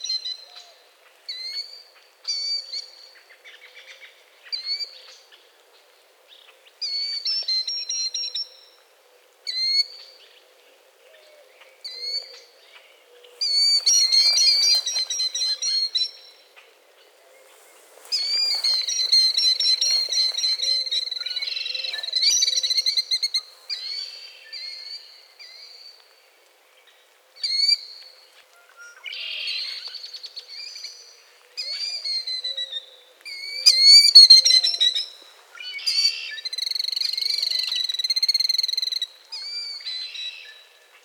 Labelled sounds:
Killdeer (Charadrius vociferus)
- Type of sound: call